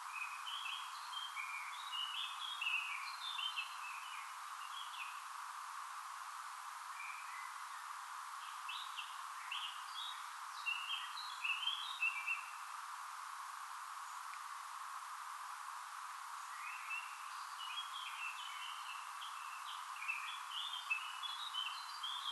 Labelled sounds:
Eurasian Blackcap (Sylvia atricapilla)
- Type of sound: song